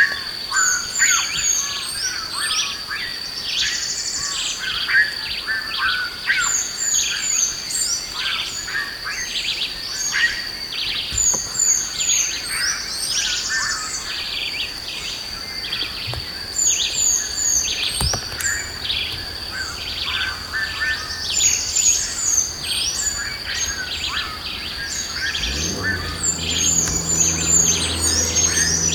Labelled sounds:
Chestnut-headed Tanager (Thlypopsis pyrrhocoma)
- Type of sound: song